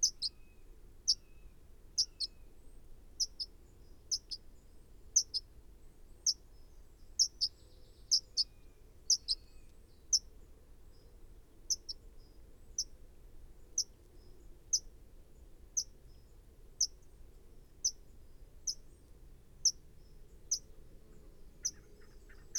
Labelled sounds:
Yellowhammer (Emberiza citrinella)
- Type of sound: call